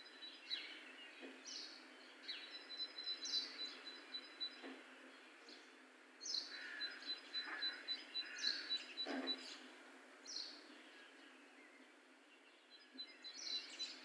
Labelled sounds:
Great Tit (Parus major)
- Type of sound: song